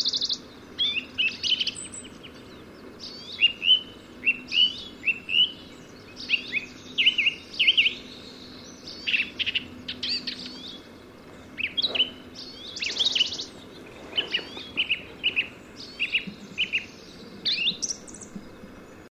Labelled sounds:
Song Thrush (Turdus philomelos)
- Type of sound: song